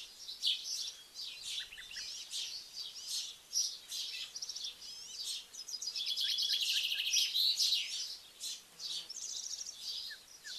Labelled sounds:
House Sparrow (Passer domesticus)